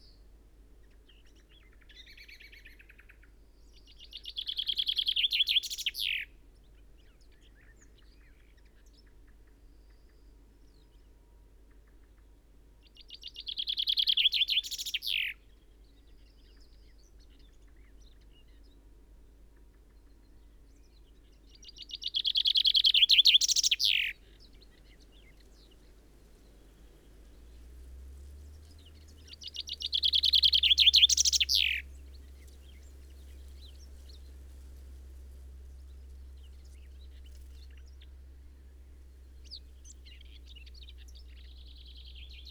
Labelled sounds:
Common Chaffinch (Fringilla coelebs)
- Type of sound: song